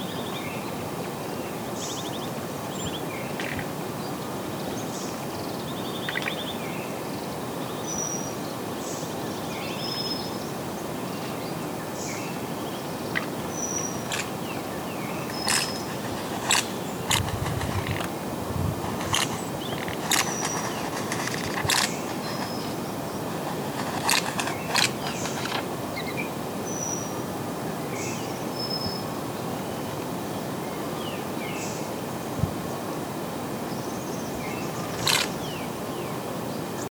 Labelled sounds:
White-browed Bush Robin (Tarsiger indicus)